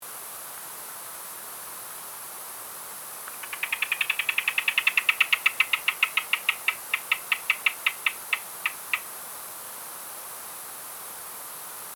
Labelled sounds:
Cactus Wren (Campylorhynchus brunneicapillus)
- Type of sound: call
- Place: KOFA Queen Canyon, Yuma, Yuma County, Arizona, United States
- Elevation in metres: 750
- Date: 2023-05-06 06:30
- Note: about 20m away in Sonoran desert habitat